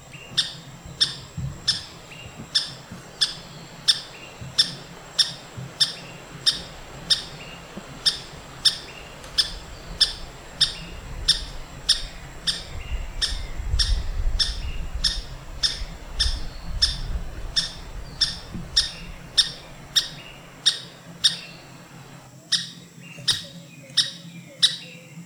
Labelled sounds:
Streaked Flycatcher (Myiodynastes maculatus)
- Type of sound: call
- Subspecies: insolens
- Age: adult
- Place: Casa Blanca, Jesús Carranza, Veracruz, Mexico
- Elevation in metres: 70
- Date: 2023-04-05 09:00